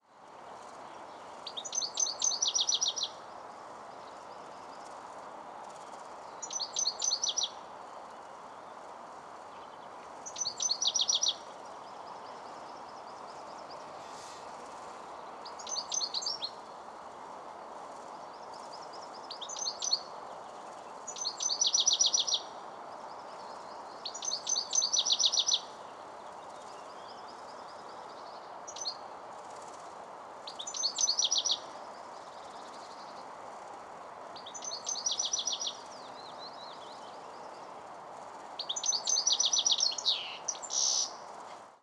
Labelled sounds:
European Goldfinch (Carduelis carduelis)
- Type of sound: song
- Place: Umeå stad, Västerbottens län, Sweden
- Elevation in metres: 10
- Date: 2019-05-11 13:00